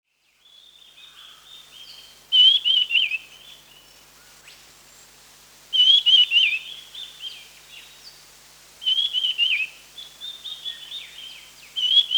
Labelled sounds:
Mountain Wren-Babbler (Gypsophila crassa)
- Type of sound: song
- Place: Mount Kinabalu, Sabah, Borneo, Malaysia
- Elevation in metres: 1700